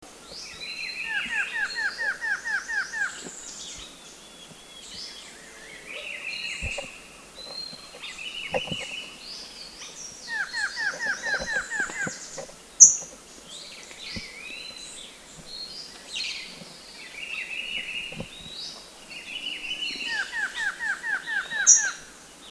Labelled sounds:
Variable Antshrike (Thamnophilus caerulescens)
- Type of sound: song
- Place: Reserva, Paraná, Brazil
- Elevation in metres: 600
- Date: 2016-08-13 07:00
- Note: FCF2001 - Fonoteca Casa da Floresta